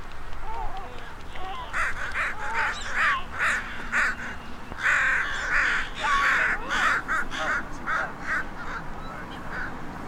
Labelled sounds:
American Crow (Corvus brachyrhynchos)
- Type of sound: call